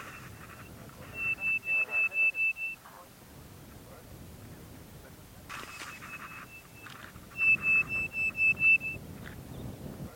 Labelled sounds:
Greater Hoopoe-Lark (Alaemon alaudipes)
- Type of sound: song
- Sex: male
- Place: Kutch, Gujarat, India
- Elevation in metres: 20
- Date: 2012-02-23 09:00
- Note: One male in display flights from the ground. On dry salt mudflats in the Wild Ass Sanctuary